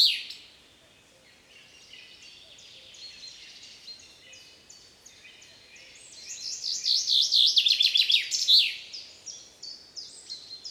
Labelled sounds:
Common Chaffinch (Fringilla coelebs)
- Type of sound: song